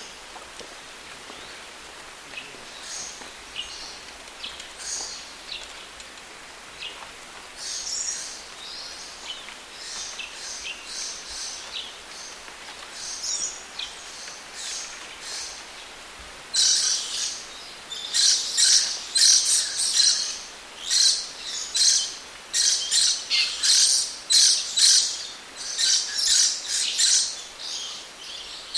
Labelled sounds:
Olive-headed Lorikeet (Trichoglossus euteles)
- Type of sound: call